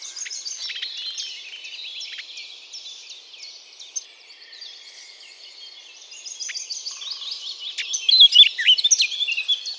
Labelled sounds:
Eurasian Blackcap (Sylvia atricapilla)
- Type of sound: flight call, nuptial call, song
- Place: Ville-d'Avray, Hauts-de-Seine, Île-de-France, France
- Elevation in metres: 130
- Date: 2020-04-23 07:00